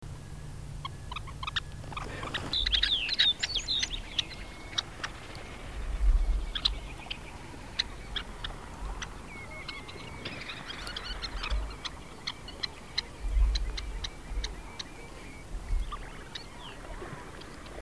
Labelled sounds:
Red-necked Phalarope (Phalaropus lobatus)
- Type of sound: call
- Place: Iceland Northeast, Iceland
- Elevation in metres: 280
- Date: 1996-06-09